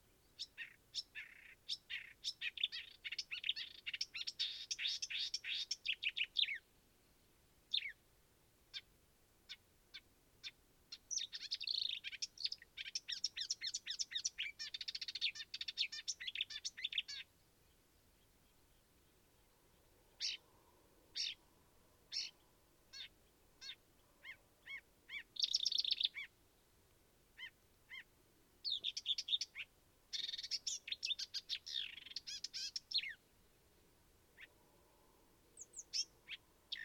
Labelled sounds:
Marsh Warbler (Acrocephalus palustris)
- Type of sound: song